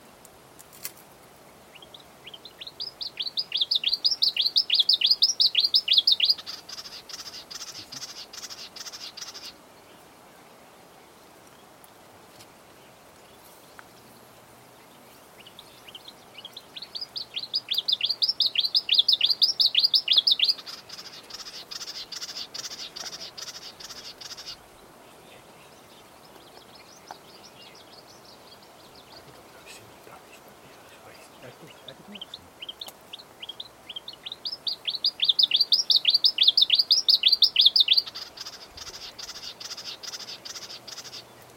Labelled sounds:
Victorin's Warbler (Cryptillas victorini)
- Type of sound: call
- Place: Kareedouw, Western District, Eastern Cape, South Africa
- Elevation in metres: 360
- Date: 2014-02-14 11:30